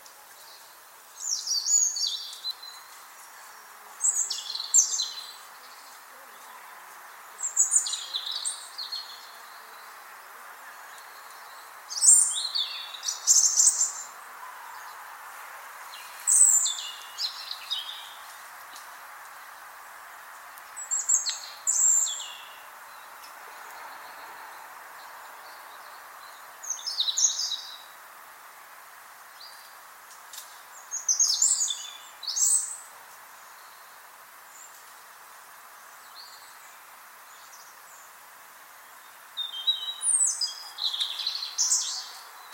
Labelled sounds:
European Robin (Erithacus rubecula)